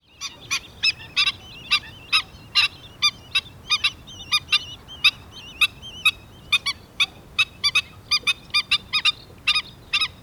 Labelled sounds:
Black-winged Stilt (Himantopus himantopus)
- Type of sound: alarm call
- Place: Salinas da Ribeira do Almargem, Tavira, Faro, Portugal
- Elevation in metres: 0
- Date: 2022-08-05 07:52